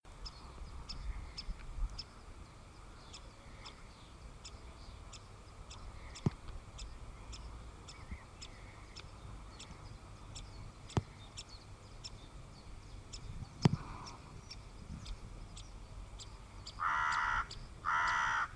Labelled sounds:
Great Spotted Woodpecker (Dendrocopos major)
- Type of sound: song
- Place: Tubize, Brabant Wallon, Wallonie, Belgium
- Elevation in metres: 60
- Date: 2019-05-27 17:18
- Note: Traitement : légère amplification Habitat : arbre isolé dans milieu ouvert agricole Sexe : mâle